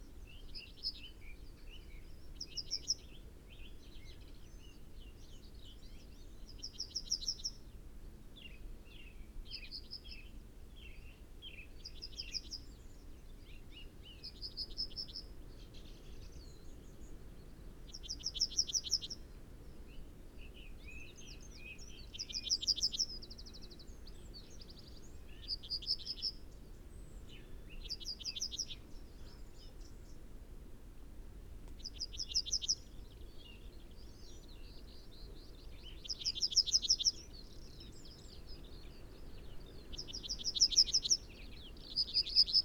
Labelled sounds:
Yellowhammer (Emberiza citrinella)
- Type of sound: song
- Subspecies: citrinella
- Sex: male
- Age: adult
- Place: Ryedale District, (near Helperthorpe), North Yorkshire, England, United Kingdom
- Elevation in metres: 90
- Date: 2021-02-26 07:21